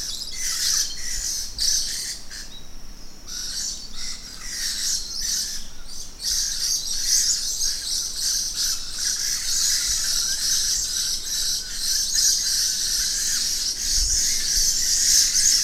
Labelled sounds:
Olive-headed Lorikeet (Trichoglossus euteles)
- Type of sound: call